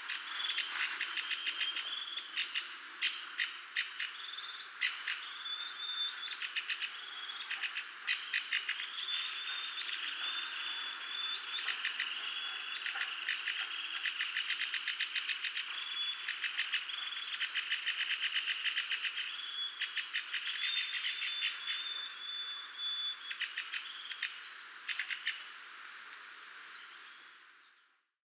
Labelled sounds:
Beautiful Sibia (Heterophasia pulchella)
- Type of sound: call